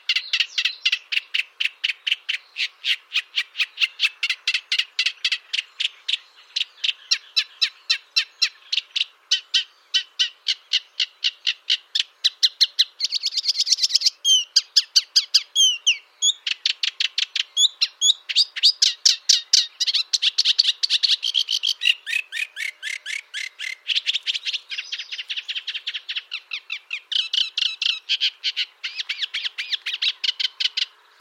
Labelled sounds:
African Reed Warbler (Acrocephalus baeticatus)
- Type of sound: song